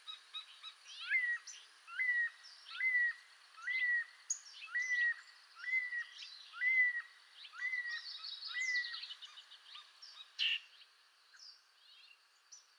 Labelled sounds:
Yellow-breasted Chat (Icteria virens)
- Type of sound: song